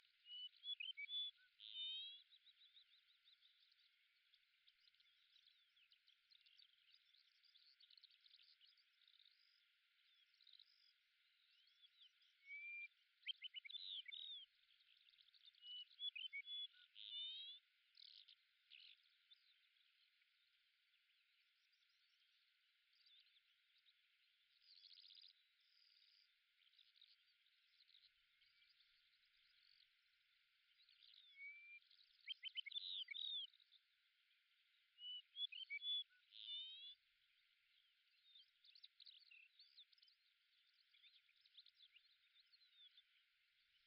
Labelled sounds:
Dupont's Lark (Chersophilus duponti)
- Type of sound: song
- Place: Timoneda d'Alfés, Lleida, Catalonia, Spain
- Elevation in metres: 190
- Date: 2022-04-01 06:15
- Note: three singing sequences (but first one truncated)